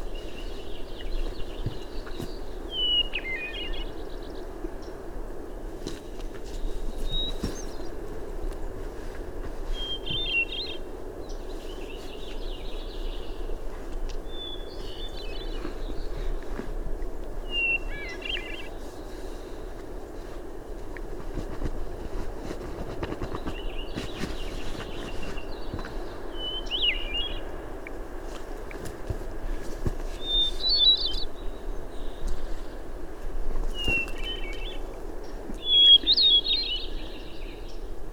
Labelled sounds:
Hermit Thrush (Catharus guttatus)